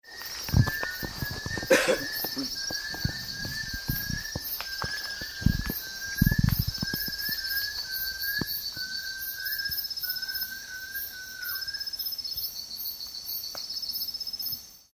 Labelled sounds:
Uniform Crake (Amaurolimnas concolor)
- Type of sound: song
- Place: Folha Seca, Ubatuba, São Paulo, Brazil
- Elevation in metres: 5
- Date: 2011-11-09